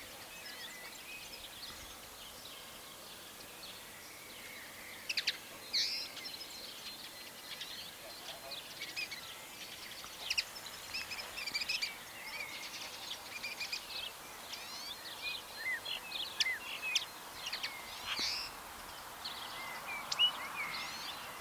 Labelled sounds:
Common Linnet (Linaria cannabina)